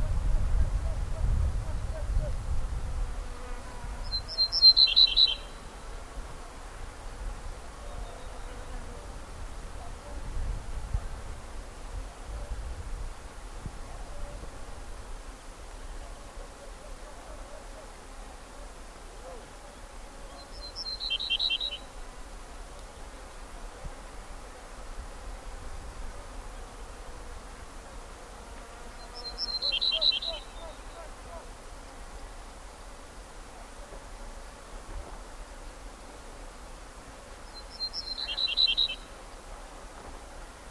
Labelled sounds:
Grey-necked Bunting (Emberiza buchanani)
- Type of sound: song